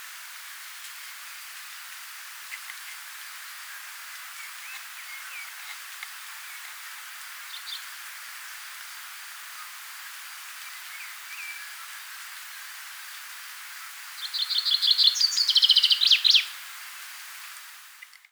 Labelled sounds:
Common Chaffinch (Fringilla coelebs)